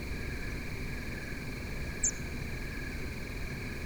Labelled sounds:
American Redstart (Setophaga ruticilla)
- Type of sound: nocturnal flight call
- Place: Township Of Cavan Monaghan (near Millbrook), Peterborough County, Ontario, Canada
- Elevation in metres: 260
- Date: 2022-09-06 02:00
- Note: "Type S" call